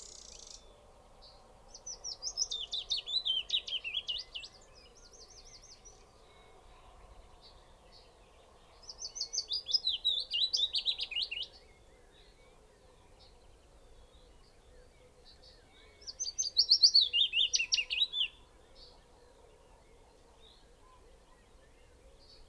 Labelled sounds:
Willow Warbler (Phylloscopus trochilus)
- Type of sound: song